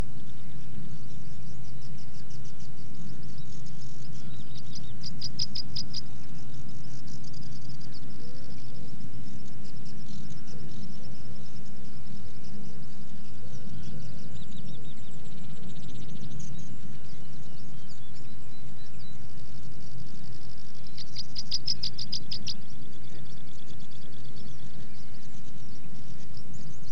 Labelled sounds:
Meadow Pipit (Anthus pratensis)
- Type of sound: call, song
- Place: Tacumshane, Wexford, County Wexford, Ireland
- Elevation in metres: 0
- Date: 2022-05-06 07:30